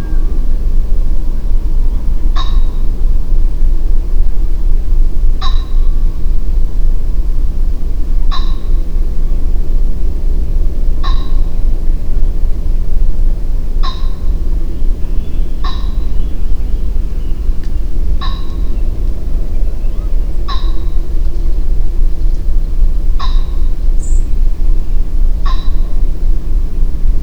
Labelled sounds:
Common Pheasant (Phasianus colchicus)
- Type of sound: call
- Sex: male
- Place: Coddstown, Wexford, County Wexford, Ireland
- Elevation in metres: 0
- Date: 2023-11-11 07:00